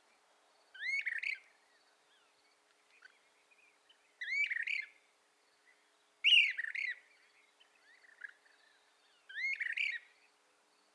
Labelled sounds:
Brown-crested Flycatcher (Myiarchus tyrannulus)
- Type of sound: dawn song